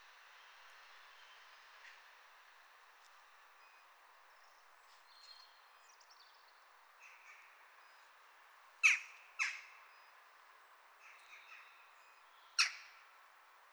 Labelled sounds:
Western Jackdaw (Coloeus monedula)
- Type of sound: call